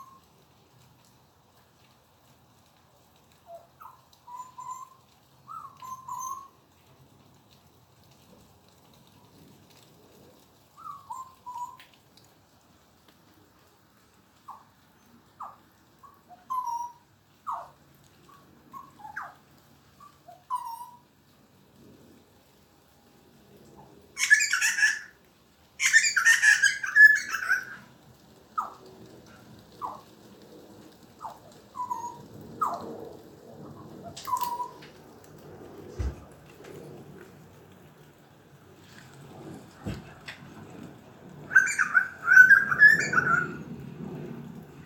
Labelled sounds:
Grey Butcherbird (Cracticus torquatus)
- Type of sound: subsong